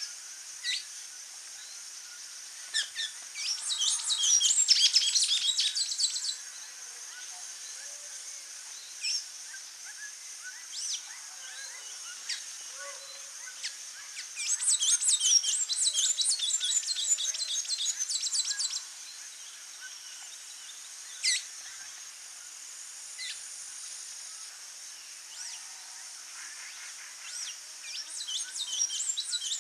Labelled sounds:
Blue-grey Tanager (Thraupis episcopus)